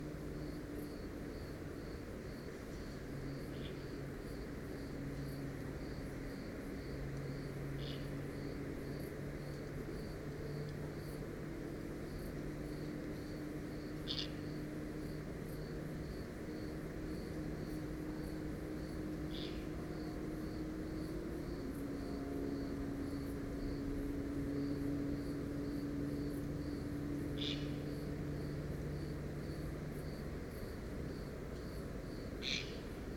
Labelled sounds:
Purple Heron (Ardea purpurea)
- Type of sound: nocturnal flight call
- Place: Saint-Junien, Haute-Vienne, Nouvelle-Aquitaine, France
- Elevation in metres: 220
- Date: 2022-07-18 02:10